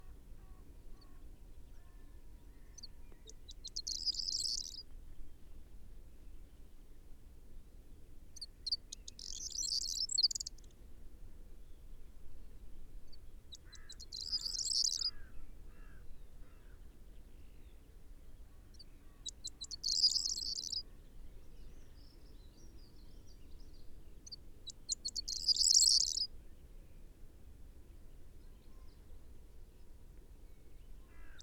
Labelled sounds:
Corn Bunting (Emberiza calandra)
- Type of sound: song
- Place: Ryedale District, (near Helperthorpe), North Yorkshire, England, United Kingdom
- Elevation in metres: 90
- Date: 2020-04-18 06:51